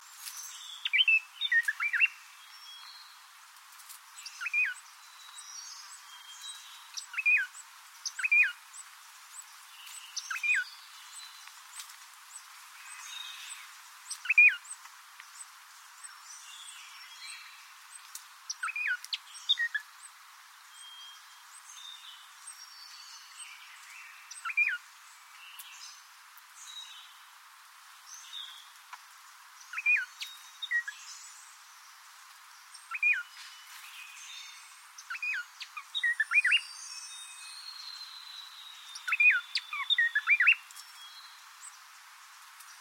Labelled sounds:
Grey-breasted Wood Wren (Henicorhina leucophrys)
- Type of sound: call, song
- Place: Sendero Los Quetzales, Chiriqui Province, Panama
- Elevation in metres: 2400
- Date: 2015-03-26 13:30
- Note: Recorder with PCM-M10 internal mics, post-proc 1k hi pass filter. The bird was close to but not on a nest giving this soft, whisper song